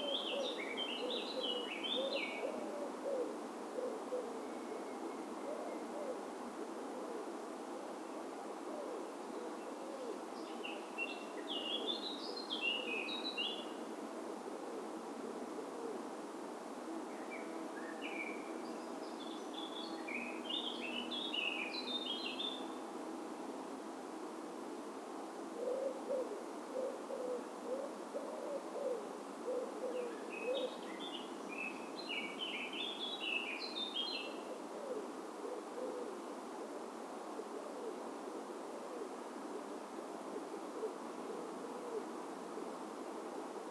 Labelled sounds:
Eurasian Blackcap (Sylvia atricapilla)
- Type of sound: song